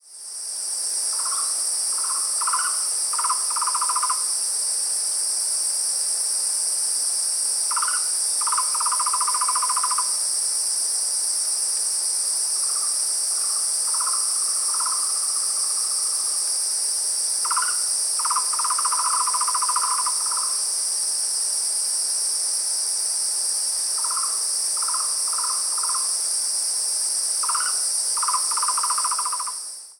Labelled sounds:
Flame-fronted Barbet (Psilopogon armillaris)
- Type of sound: call
- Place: Gede Pangrango National Park, West Java Province, Java, Indonesia
- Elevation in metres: 1700
- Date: 2019-04-18 11:00
- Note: HPF -6dB Normalize = -3dB